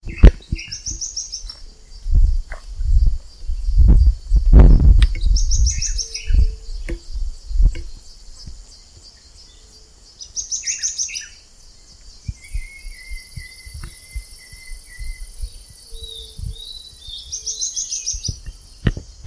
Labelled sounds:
Streaked Xenops (Xenops rutilans)
- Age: adult
- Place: Campo San Juan Misiones, Argentina
- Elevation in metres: 150
- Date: 2020-11-01 11:00
- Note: I rised the volume and eraese a litle bit the backgroun noises